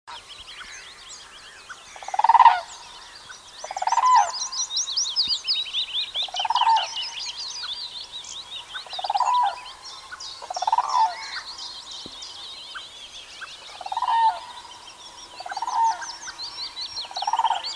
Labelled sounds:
Common Crane (Grus grus)
- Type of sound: flight call
- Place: Haaksbergen, Haaksbergen, Overijssel, Netherlands
- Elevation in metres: 28
- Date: 2015-04-18 08:07
- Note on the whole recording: One bird flying by in W direction, low above the marshland